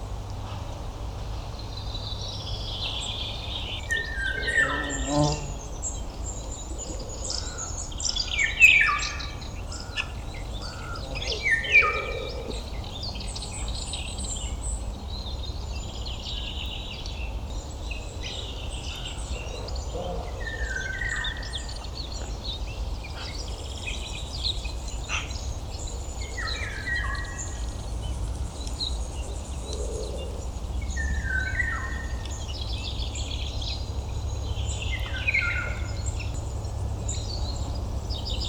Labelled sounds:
Eurasian Golden Oriole (Oriolus oriolus)
- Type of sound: song